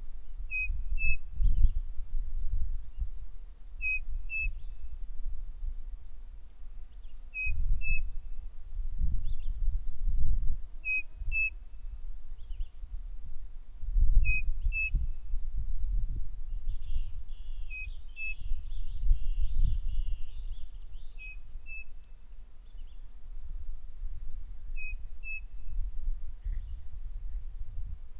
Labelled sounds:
Striped Cuckoo (Tapera naevia)
- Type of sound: song